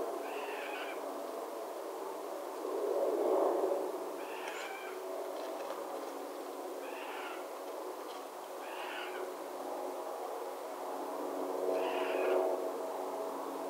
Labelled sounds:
Eurasian Jay (Garrulus glandarius)
- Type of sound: call